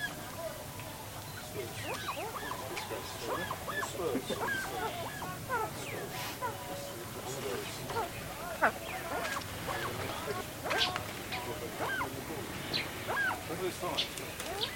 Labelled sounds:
Tibetan Eared Pheasant (Crossoptilon harmani)